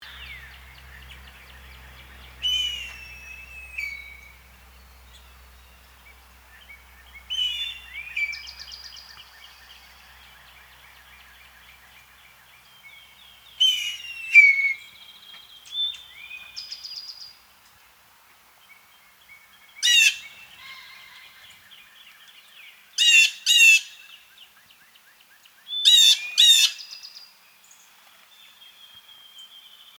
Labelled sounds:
Blue Jay (Cyanocitta cristata)
- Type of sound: call, imitation
- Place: Tama (near Burlington), Des Moines, Iowa, United States
- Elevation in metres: 220
- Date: 2019-04-05 08:30
- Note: Bird begins recording about 80ft away then comes in to about 30ft halfway through. First doing Red-tailed Hawk imitations then switches to its own calls